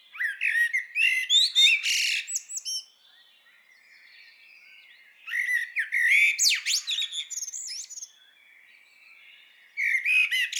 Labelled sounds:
Common Blackbird (Turdus merula)
- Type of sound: song